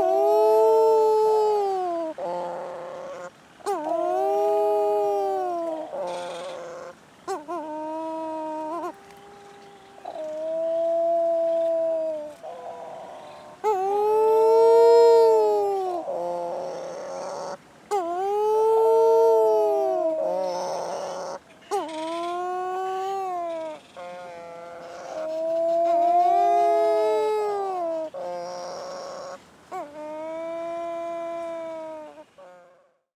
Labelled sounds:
Wedge-tailed Shearwater (Ardenna pacifica)
- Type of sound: call